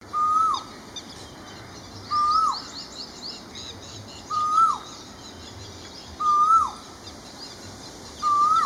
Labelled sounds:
Asian Koel (Eudynamys scolopaceus)
- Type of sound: song
- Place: Punit Van, Gandhinagar, Gujarat, India
- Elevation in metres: 70
- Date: 2022-05-15 09:00